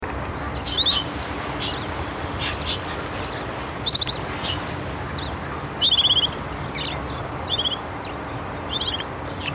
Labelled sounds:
Cape Canary (Serinus canicollis)
- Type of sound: call, flight call
- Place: Intaka Island (Century City), Milnerton, Western Cape, South Africa
- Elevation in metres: 16
- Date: 2003-09-23